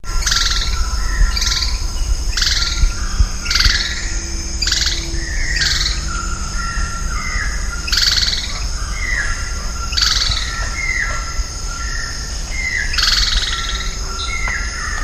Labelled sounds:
Banded Antbird (Dichrozona cincta)
- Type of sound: call
- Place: Kinteroni, Bajo Urubamba, Peru
- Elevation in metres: 700
- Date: 2010-01-24 9:30
- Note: Bird seen, a pair